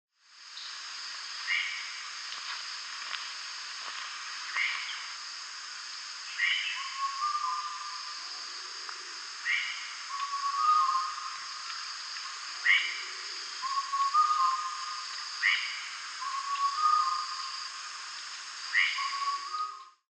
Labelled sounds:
Andaman Treepie (Dendrocitta bayleii)
- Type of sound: call
- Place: Road to Chidya Tapu, South Andaman County, Andaman and Nicobar Islands, India
- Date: 2017-04-21 16:00